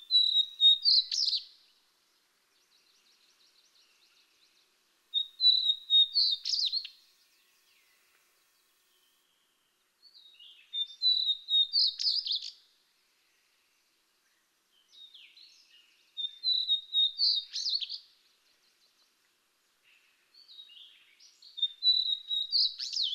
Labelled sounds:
White-bellied Redstart (Luscinia phaenicuroides)
- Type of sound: song